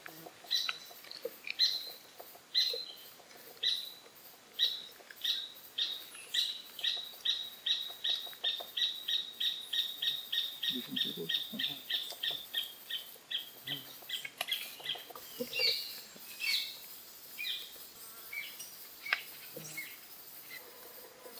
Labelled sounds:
Paradise Jacamar (Galbula dea)
- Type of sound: song
- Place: Sinop, Cascalheiras - Mato Grosso, Brazil
- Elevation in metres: 340
- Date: 2022-09-18 9:43
- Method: in the hand